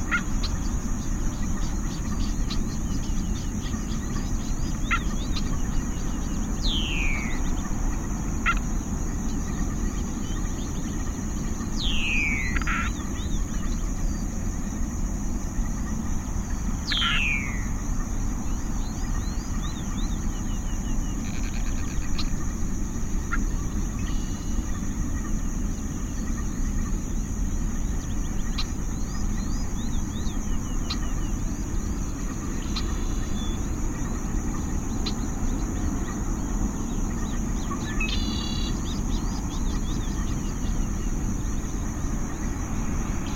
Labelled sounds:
Red-winged Blackbird (Agelaius phoeniceus)
- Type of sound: call